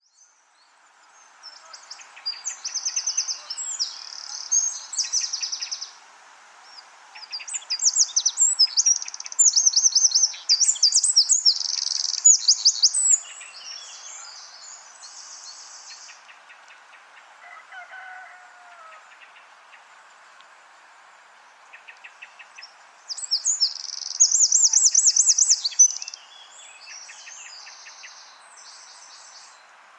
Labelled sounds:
Eurasian Wren (Troglodytes troglodytes)
- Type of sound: song
- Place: Sítio de Cabanas, São Vicente, Braga, Braga, Portugal
- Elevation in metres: 150
- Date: 2024-04-22 11:39